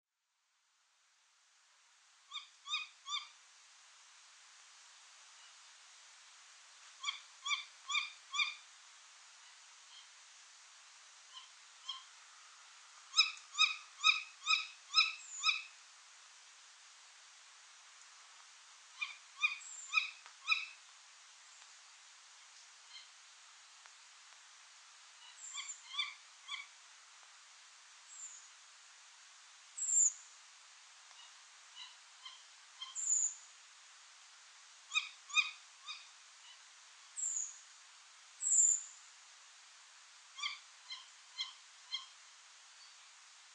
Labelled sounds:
Tawny Owl (Strix aluco)
- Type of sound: call
- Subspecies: aluco
- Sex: female
- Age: adult
- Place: Burgh-Haamstede, Schouwen-Duiveland, Zeeland, Netherlands
- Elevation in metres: 0
- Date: 2022-10-17 03:30